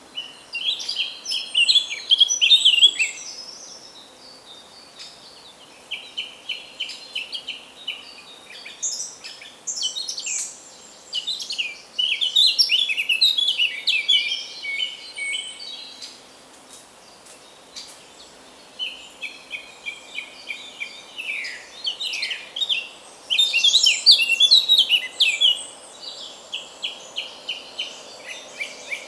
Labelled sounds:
Eurasian Blackcap (Sylvia atricapilla)
- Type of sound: song
- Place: Ville-d'Avray, Hauts-de-Seine, Île-de-France, France
- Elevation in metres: 130
- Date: 2020-04-27 06:00